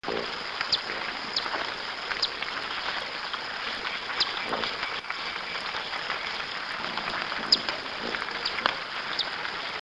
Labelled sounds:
Festive Coquette (Lophornis chalybeus)
- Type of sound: call
- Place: Fazenda Castanheiras (APA -Bororé - Colonia) São Paulo, SP, Brazil
- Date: 2009-05-27 08:10
- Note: raining; bird was sucking nectar of Malvaviscus arboreus...this song represents 3º register (São Paulo city), being 2º as with documentation